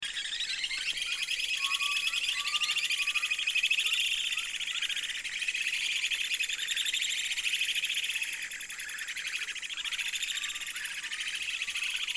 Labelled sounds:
Purus Jacamar (Galbalcyrhynchus purusianus)
- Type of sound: song
- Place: Parque estadual Chandless, State of Acre, Brazil
- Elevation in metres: 180
- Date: 2019-05-05 16:00